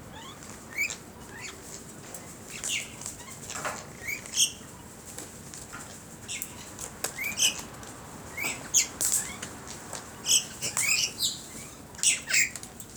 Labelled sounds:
Common Myna (Acridotheres tristis)
- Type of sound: song